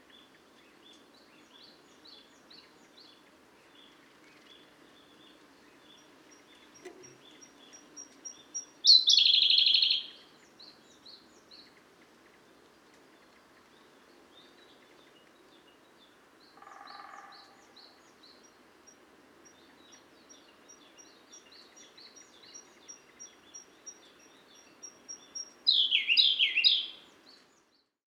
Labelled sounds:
Siberian Blue Robin (Larvivora cyane)
- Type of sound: song